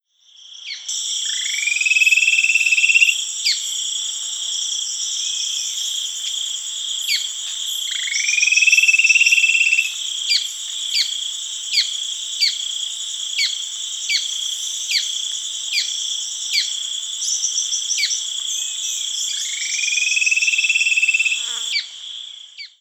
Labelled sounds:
Trilling Gnatwren (Ramphocaenus melanurus)
- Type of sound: song
- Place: AM-354, Km 18, Careiro, Amazonas, Brazil
- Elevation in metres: 40
- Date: 2019-03-26 08:00
- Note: Terra firme, low level